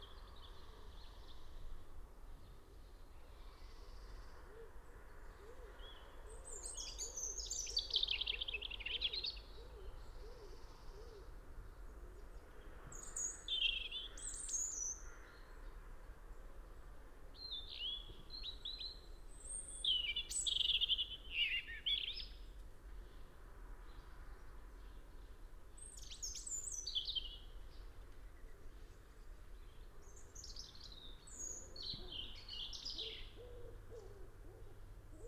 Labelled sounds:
European Robin (Erithacus rubecula)
- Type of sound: song